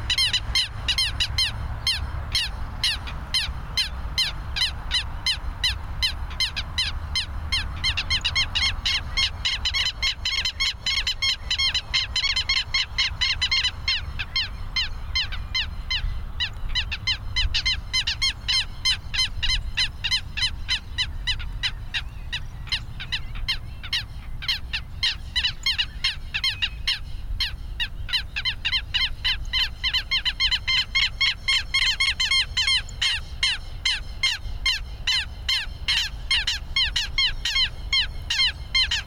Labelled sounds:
Southern Lapwing (Vanellus chilensis)
- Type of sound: song